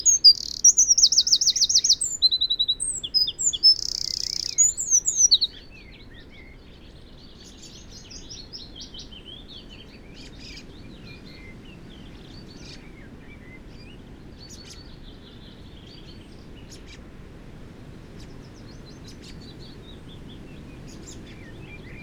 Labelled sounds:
Eurasian Wren (Troglodytes troglodytes)
- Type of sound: song
- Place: Argyll and Bute, Scotland, United Kingdom
- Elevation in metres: 10
- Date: 2018-05-19 13:35